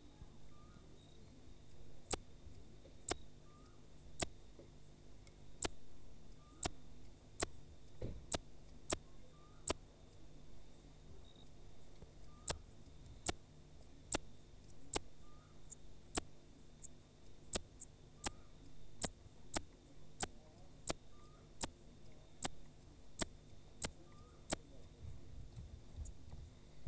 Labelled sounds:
Cyclades Marbled Bush-cricket (Eupholidoptera kykladica)
- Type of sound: calling song